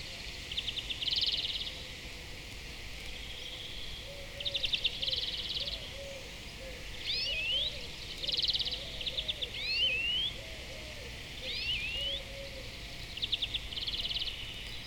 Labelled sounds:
European Greenfinch (Chloris chloris)
- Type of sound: song